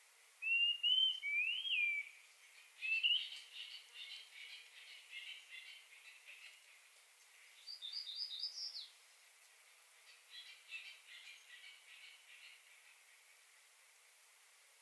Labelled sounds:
Greater Pewee (Contopus pertinax)